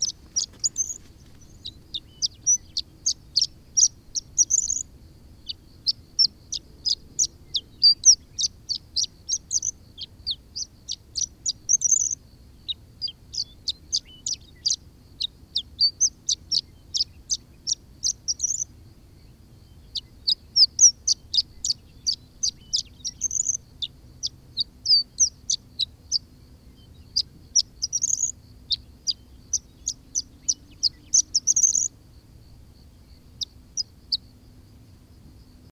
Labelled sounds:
Horned Lark (Eremophila alpestris)
- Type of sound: song